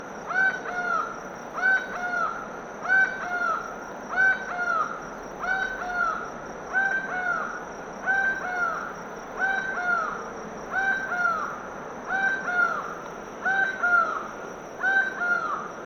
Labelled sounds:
Laughing Falcon (Herpetotheres cachinnans)
- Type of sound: song
- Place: Grão Pará, Santa Catarina, Brazil
- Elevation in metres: 180
- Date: 2017-06-08 11:00